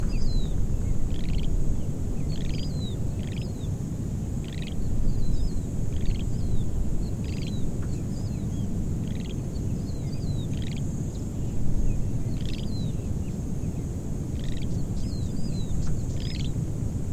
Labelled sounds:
Anteater Chat (Myrmecocichla aethiops)
- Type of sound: call
- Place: Hell's Gate NP, Lake Naivasha, Kenya
- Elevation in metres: 2000
- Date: 2014-04-21 12:30
- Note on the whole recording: Same individual birds as in previous recording. Both contact call and song Cheeeep intermittently